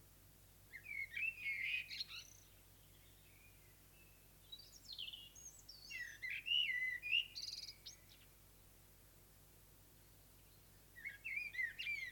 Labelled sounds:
Common Blackbird (Turdus merula)
- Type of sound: dawn song